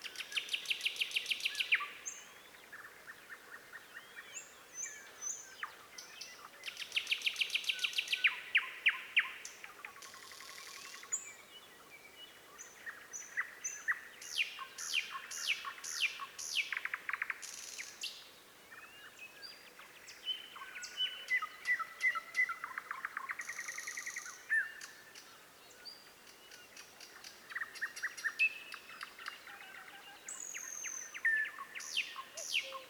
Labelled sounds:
Thrush Nightingale (Luscinia luscinia)
- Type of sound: song